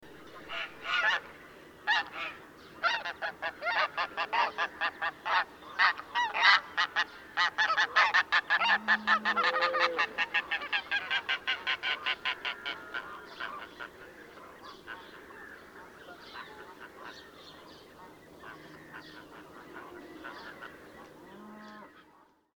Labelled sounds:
Canada Goose (Branta canadensis)
- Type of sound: call
- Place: Hornborgarsjön, Västergötland, Sweden
- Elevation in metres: 120
- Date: 2013-07-23 06:06
- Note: Hybrid Canada Goose/Graylag Goose. Same as XC153133